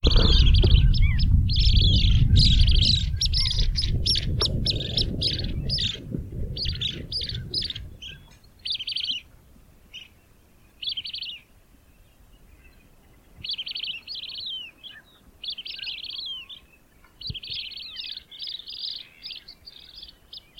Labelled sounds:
Aleutian Tern (Onychoprion aleuticus)
- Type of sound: flight call
- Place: Nome River mouth, Nome, Alaska, United States
- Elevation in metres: 0
- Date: 2018-05-25 08:30